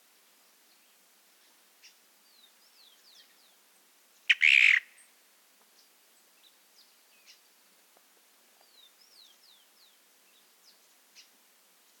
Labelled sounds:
Chalk-browed Mockingbird (Mimus saturninus)
- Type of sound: song